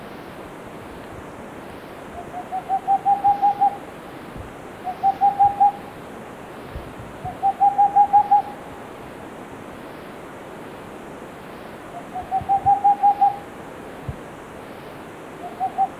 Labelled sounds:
Boreal Owl (Aegolius funereus)
- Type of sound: song
- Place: Just north of Fiby Urskog, Uppland, Sweden
- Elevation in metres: 50
- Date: 1996-03-22
- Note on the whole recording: At night. Bird not seen